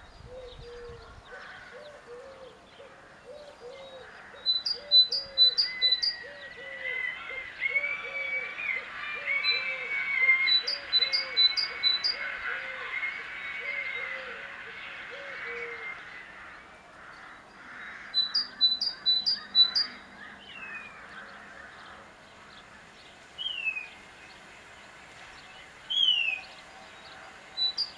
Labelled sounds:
Great Tit (Parus major)
- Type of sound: song